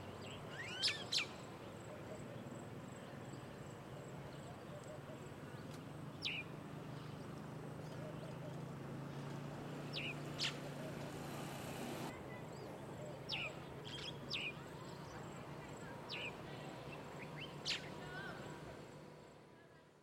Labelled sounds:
Purple Starling (Lamprotornis purpureus)
- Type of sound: call
- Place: Banfora, Comoe, Cascades, Burkina Faso
- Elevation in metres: 300
- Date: 2017-10-22 08:00
- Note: A few birds chattering, seated on a tree on the side of the road to Bobo Dioulasso